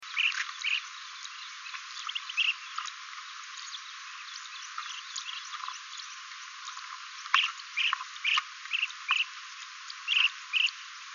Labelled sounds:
Blue-tailed Bee-eater (Merops philippinus)
- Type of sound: call
- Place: Divar island(Divadi), North Goa, Goa, India
- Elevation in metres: 0
- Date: 2014-09-27 16:30
- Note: Was the recording modified significantly? No Habitat: Grassland